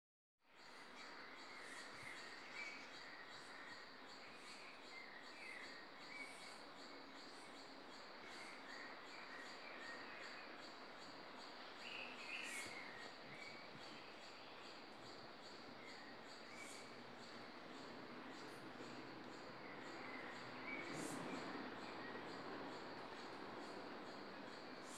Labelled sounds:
Araripe Manakin (Antilophia bokermanni)
- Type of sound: song
- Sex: male
- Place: Grota do cemitério do Caldas, Barbalha, Ceará, Brazil
- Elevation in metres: 800
- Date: 2018-11-13 15:30